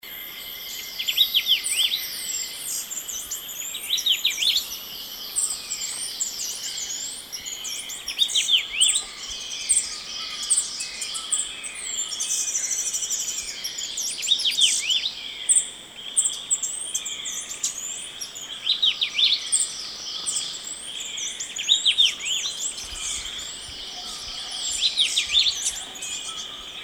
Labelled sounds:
Yellow-shouldered Grosbeak (Parkerthraustes humeralis)
- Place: Belterra, PA - Bacia 261, Brazil
- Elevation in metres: 261
- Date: 2010-10-10 10:30